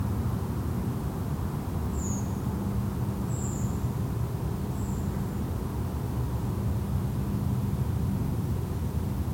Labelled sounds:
Redwing (Turdus iliacus)
- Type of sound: nocturnal flight call
- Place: Kalmthout, Antwerpen, Vlaanderen, Belgium
- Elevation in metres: 20
- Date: 2020-10-13 02:00